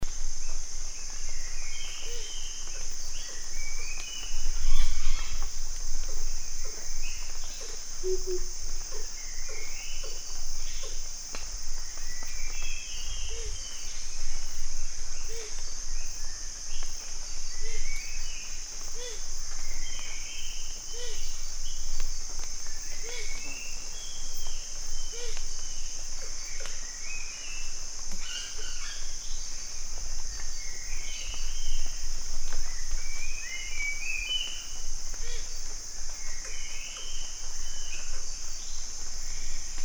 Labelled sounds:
Bay Coucal (Centropus celebensis)
- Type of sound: call
- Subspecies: celebensis
- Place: Togian: hills near Wakai, Indonesia
- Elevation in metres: 90
- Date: 2011-06-20 17:25